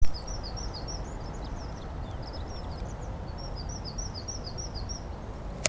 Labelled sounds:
Dunnock (Prunella modularis)
- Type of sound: song
- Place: East India Dock Basin, London, United Kingdom
- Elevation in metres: 0
- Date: 2009-05-03 10:30
- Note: Singing like a Great Tit